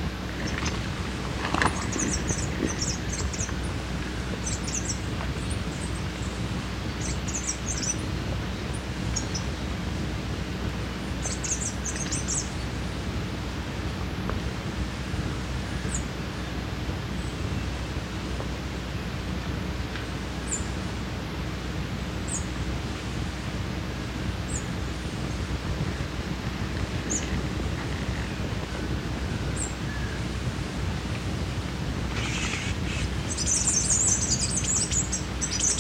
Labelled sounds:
Blue-capped Tanager (Sporathraupis cyanocephala)
- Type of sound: song